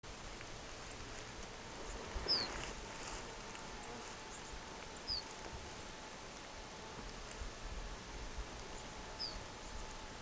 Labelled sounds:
Pine Bunting (Emberiza leucocephalos)
- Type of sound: alarm call
- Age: adult
- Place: Khonuu, Momskiy Natsional'nyy Ulus, Respublika Sakha (Yakutiya), Russian Federation
- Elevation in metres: 190
- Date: 2021-07-24 08:30